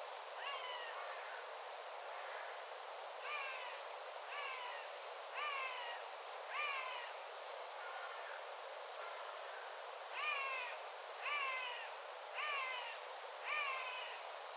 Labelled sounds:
Common Buzzard (Buteo buteo)
- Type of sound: begging call